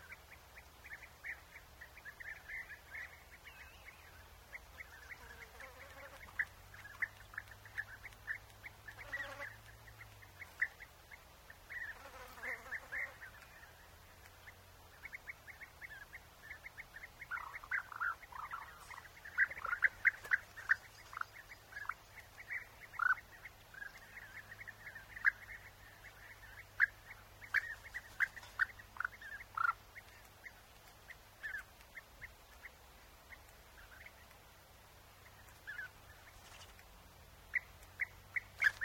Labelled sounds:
European Bee-eater (Merops apiaster)